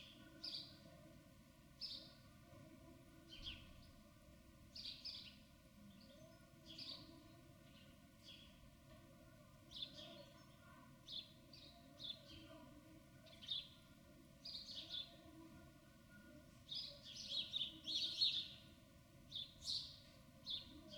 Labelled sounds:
House Sparrow (Passer domesticus)